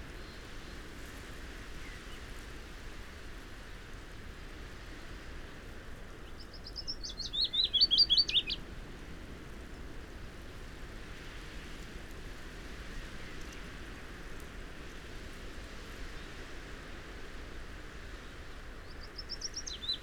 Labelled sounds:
Willow Warbler (Phylloscopus trochilus)
- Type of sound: song